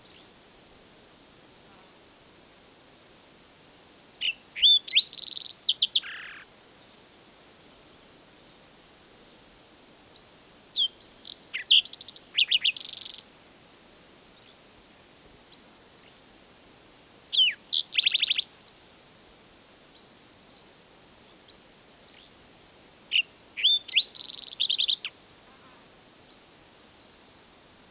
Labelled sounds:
Green-tailed Towhee (Pipilo chlorurus)